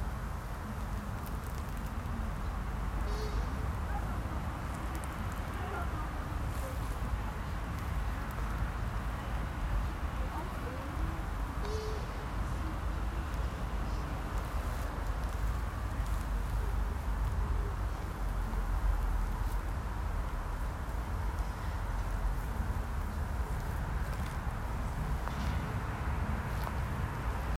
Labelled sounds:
Long-eared Owl (Asio otus)
- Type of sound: song